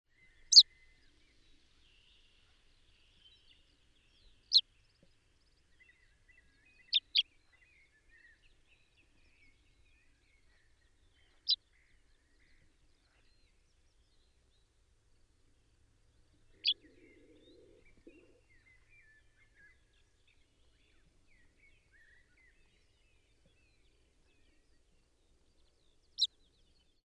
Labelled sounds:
Tawny Pipit (Anthus campestris)
- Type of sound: flight call
- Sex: male
- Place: Gmina Różan (near Różan), makowski, mazowieckie, Poland
- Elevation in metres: 110
- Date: 2015-06-18 18:00
- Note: aggression on second male in the chasse in the flight